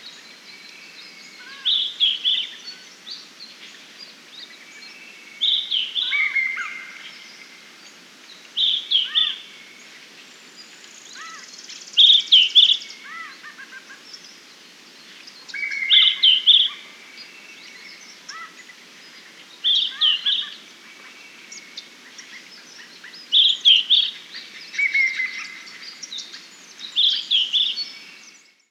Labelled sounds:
Himalayan Bluetail (Tarsiger rufilatus)
- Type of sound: song